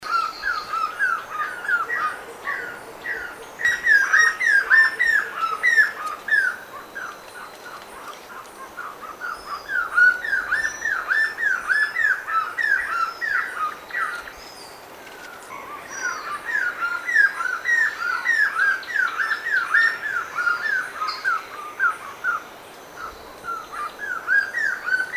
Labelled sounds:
Brown Mesite (Mesitornis unicolor)
- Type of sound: song
- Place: Chez Arol, Masoala NP, Madagascar
- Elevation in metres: 200
- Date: 2013-12-07 09:00